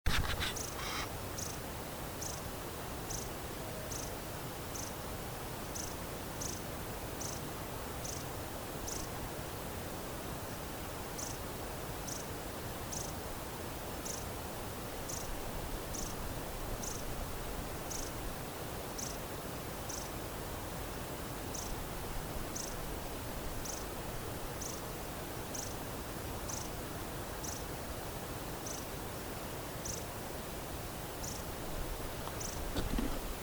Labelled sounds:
Coppery-bellied Puffleg (Eriocnemis cupreoventris)
- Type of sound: call?
- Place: La Calera, Inspección Mundo Nuevo, Colombia
- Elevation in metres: 2600
- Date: 2011-12-28 08:20